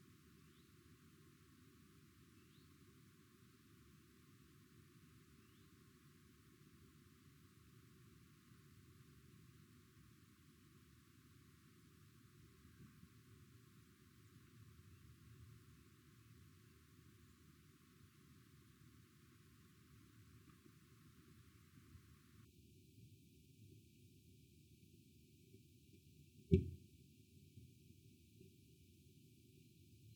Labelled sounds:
Common Chaffinch (Fringilla coelebs)